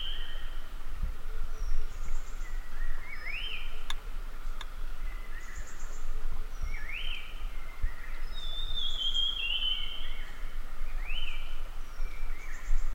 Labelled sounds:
Beautiful Sibia (Heterophasia pulchella)
- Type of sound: song